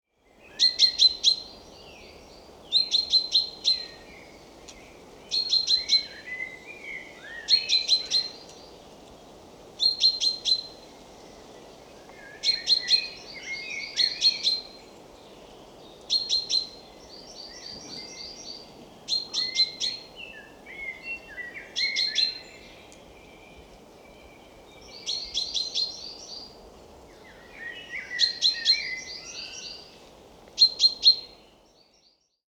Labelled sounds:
Common Chaffinch (Fringilla coelebs)
- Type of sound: call
- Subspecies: coelebs
- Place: Nébias, Aude, Occitanie, France
- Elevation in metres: 750
- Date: 2023-04-08 16:45